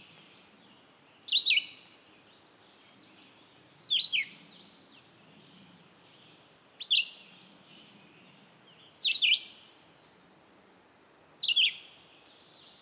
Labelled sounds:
Red-eyed Vireo (Vireo olivaceus)
- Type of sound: song